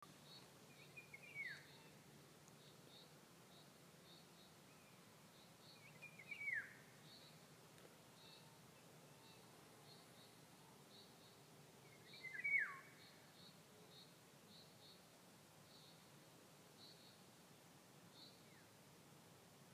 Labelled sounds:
Eurasian Golden Oriole (Oriolus oriolus)
- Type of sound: song
- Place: Montebelluna, Provincia di Treviso, Veneto, Italy
- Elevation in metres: 320
- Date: 2016-07-11 10:00
- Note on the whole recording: Bird in wood in tree canopy. I got no sight of it